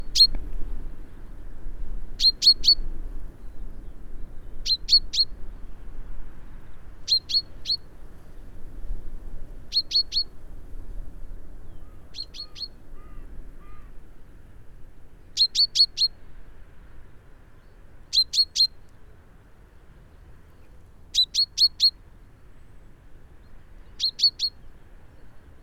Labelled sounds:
Common Chaffinch (Fringilla coelebs)
- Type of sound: call
- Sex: male
- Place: Ryedale District (near Helperthorpe), North Yorkshire, England, United Kingdom
- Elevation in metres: 80
- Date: 2014-03-15 06:36
- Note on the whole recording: Chaffinch calls ... not filtered ... parabolic ... very windy